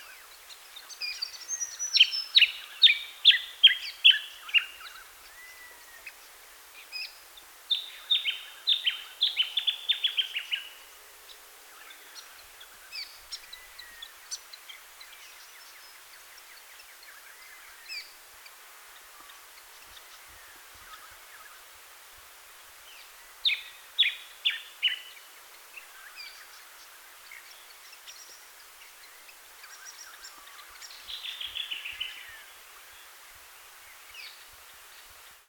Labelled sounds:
Yellow-faced Honeyeater (Caligavis chrysops)